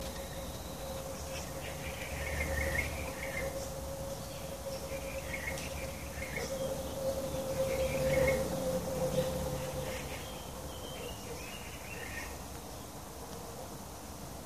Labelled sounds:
Cape Batis (Batis capensis)
- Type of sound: call
- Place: Cape Town, Cape Town, Western Cape, South Africa
- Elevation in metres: 240
- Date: 2018-12-28 10:30
- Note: a bird calling in the canopy of an Afromontane forest. A second bird was replying from further off in the same forest